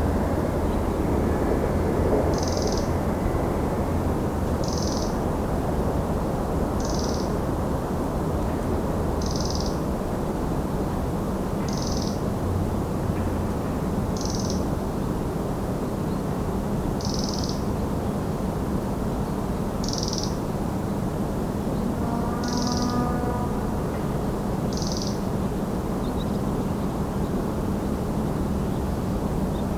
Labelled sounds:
Red-breasted Flycatcher (Ficedula parva)
- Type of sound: call